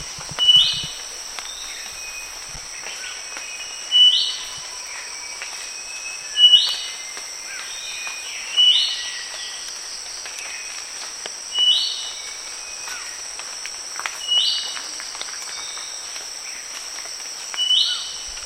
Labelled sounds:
Ferruginous Babbler (Pellorneum bicolor)
- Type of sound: song
- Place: Taman Negara, Sungai Relau, Merapoh, Pahang, Malaysia
- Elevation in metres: 180
- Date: 2013-09-08 09:00